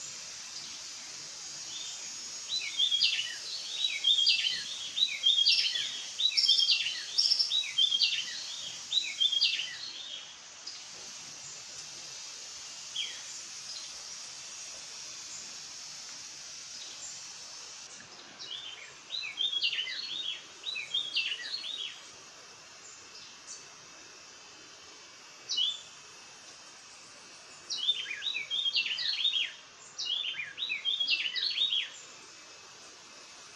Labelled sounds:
Rufous-breasted Wren (Pheugopedius rutilus)
- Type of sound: song
- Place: El Valle de Antón, Coclé Province, Panama
- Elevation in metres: 600
- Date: 2021-12-15 11:36
- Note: Two wrens dueting. A creek and cicadas in the background